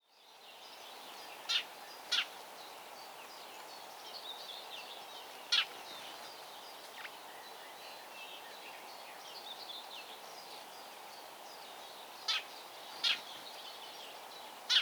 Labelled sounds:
Eurasian Tree Sparrow (Passer montanus)
- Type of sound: call
- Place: Tori, Tori Parish, Pärnu maakond, Estonia
- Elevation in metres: 20
- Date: 2023-06-25 06:00